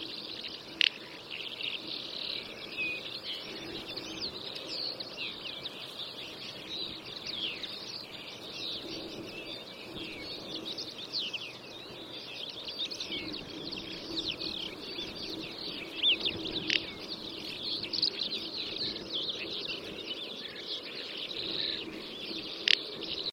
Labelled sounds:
Little Bustard (Tetrax tetrax)
- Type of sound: call